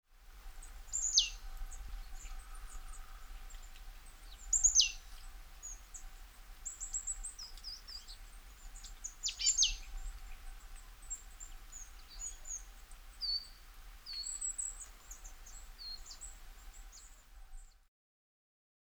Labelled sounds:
Marsh Tit (Poecile palustris)
- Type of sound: call
- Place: Gmina Iłowo-Osada (near Iłowo-Osada), Działdowo County, Warmian-Masurian Voivodeship, Poland
- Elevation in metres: 160
- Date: 2017-01-14 09:30